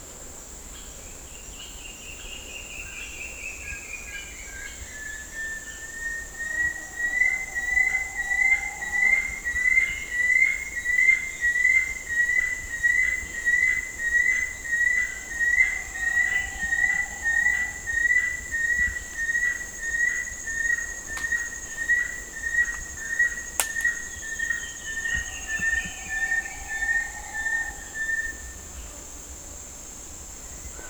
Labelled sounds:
Uniform Crake (Amaurolimnas concolor)
- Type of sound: song
- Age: adult
- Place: Maraú, Bahia, Brazil
- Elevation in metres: 140
- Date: 2022-09-20 07:30